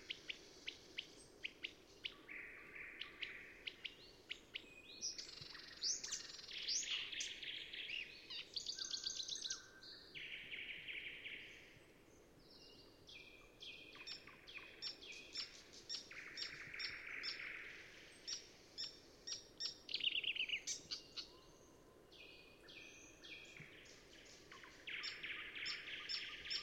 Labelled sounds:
Marsh Warbler (Acrocephalus palustris)
- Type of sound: song